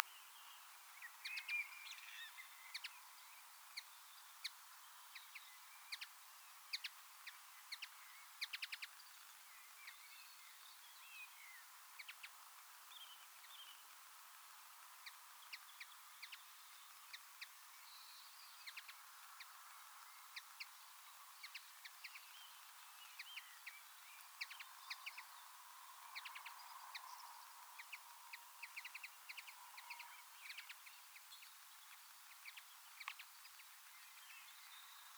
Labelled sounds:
Common Linnet (Linaria cannabina)
- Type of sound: call
- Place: Kerlouan, France
- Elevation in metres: 10
- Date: 2023-04-25 20:30